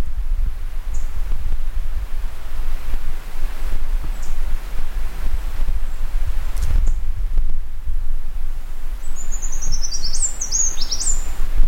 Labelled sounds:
Choco Vireo (Vireo masteri)
- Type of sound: song